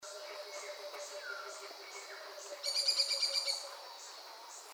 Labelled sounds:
Malagasy Kestrel (Falco newtoni)
- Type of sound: call
- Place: Berenty Reserve, Toliara Prov., Madagascar
- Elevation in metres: 30
- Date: 2007-11-27 10:00